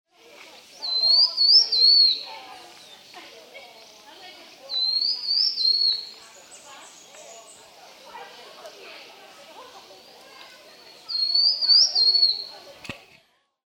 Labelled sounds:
Blue-winged Minla (Actinodura cyanouroptera)
- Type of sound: song
- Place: Xi Shan, Kunming, China
- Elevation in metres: 200
- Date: 2008-05-19 08:25